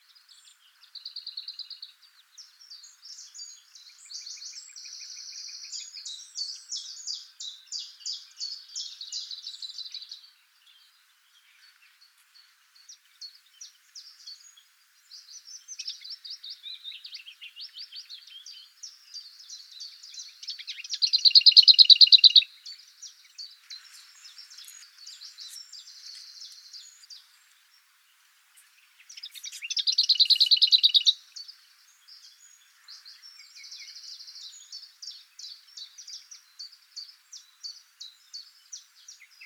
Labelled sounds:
Lesser Whitethroat (Curruca curruca)
- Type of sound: song